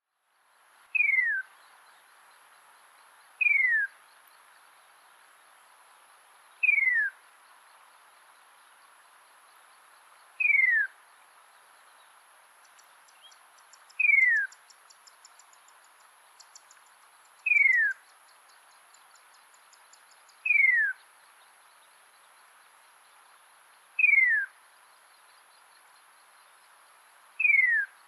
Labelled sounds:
Chestnut-capped Babbler (Timalia pileata)
- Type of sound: song
- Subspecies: smithi
- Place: That Luang lake & fields, Vientiane Prefecture, Laos
- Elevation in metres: 170
- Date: 2023-08-10 07:30